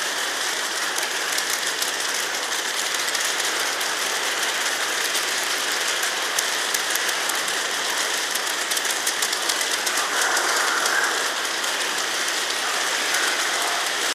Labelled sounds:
Oilbird (Steatornis caripensis)
- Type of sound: flight call